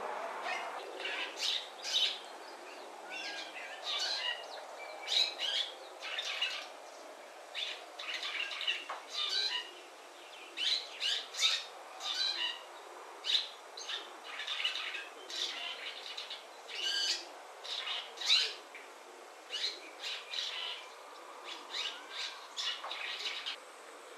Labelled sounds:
Red-rumped Swallow (Cecropis daurica)
- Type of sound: song
- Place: Mossman, Douglas Shire, Queensland, Australia
- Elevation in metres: 10
- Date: 2009-01-01 08:30